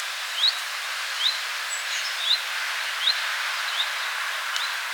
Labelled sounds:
Common Redstart (Phoenicurus phoenicurus)
- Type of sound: call
- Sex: male
- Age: juvenile
- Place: Zawada, powiat opolski, woj. opolskie, Poland
- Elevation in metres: 160
- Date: 2023-08-01 06:14